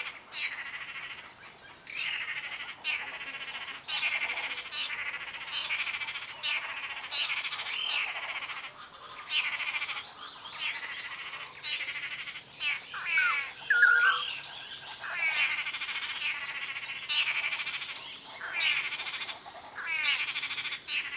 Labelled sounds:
Lance-tailed Manakin (Chiroxiphia lanceolata)